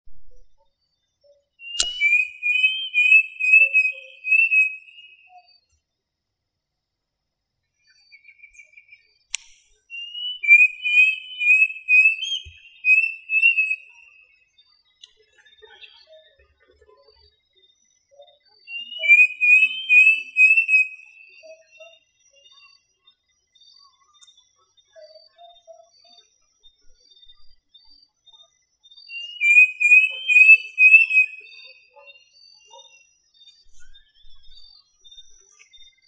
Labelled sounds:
Striped Cuckoo (Tapera naevia)
- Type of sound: call
- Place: Libano, Tolima, Colombia
- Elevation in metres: 1640
- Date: 2013-02-20 15:45